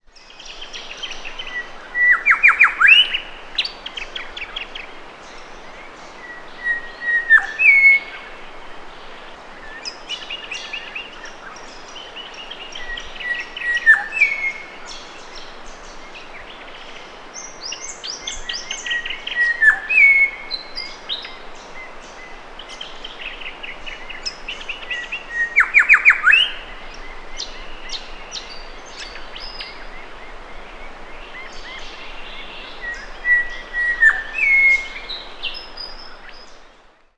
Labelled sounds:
Grey Shrikethrush (Colluricincla harmonica)
- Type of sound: song
- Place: Davies Creek National Park (near Koah), Mareeba Shire, Queensland, Australia
- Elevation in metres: 550
- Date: 2012-09-09 16:00